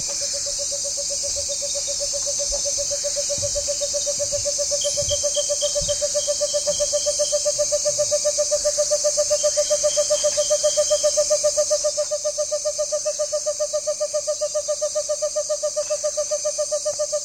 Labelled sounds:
Tawny-bellied Screech Owl (Megascops watsonii)